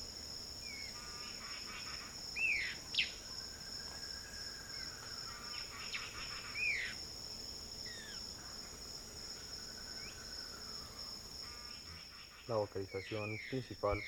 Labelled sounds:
Black-chinned Antbird (Hypocnemoides melanopogon)